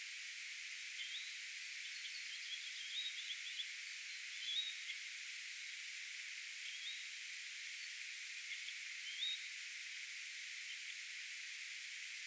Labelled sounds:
Eurasian Siskin (Spinus spinus)
- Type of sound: call